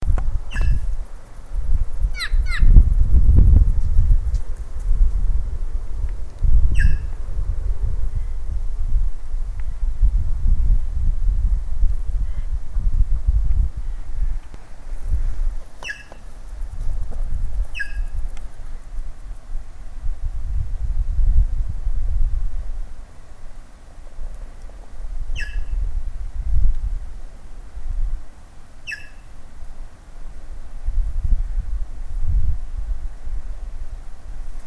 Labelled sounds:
Plush-crested Jay (Cyanocorax chrysops)
- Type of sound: call
- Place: Campos do Jordão, near State Park, SP, Brazil
- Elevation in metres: 1500
- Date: 2014-05-19 08:00